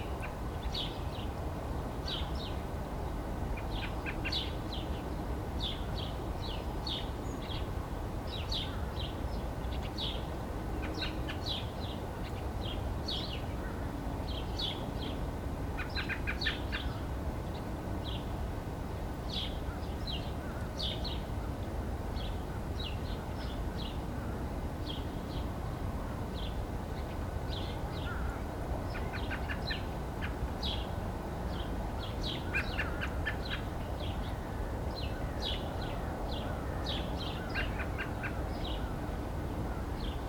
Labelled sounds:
American Robin (Turdus migratorius)
- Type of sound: call